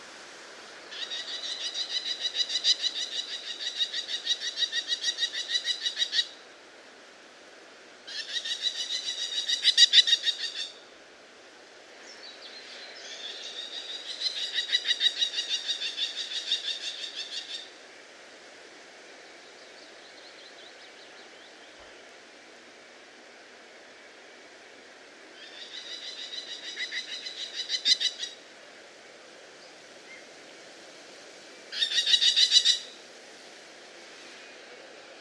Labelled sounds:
Merlin (Falco columbarius)
- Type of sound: alarm call, flight call
- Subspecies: aesalon
- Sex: female
- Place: Mjelde, Tromsø, Norway
- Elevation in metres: 20
- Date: 2013-06-09 06:00
- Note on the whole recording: Zoom H4n Telinga PIP stereo